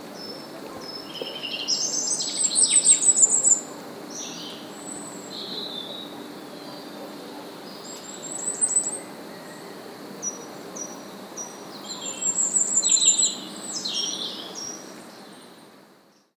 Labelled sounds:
Common Firecrest (Regulus ignicapilla)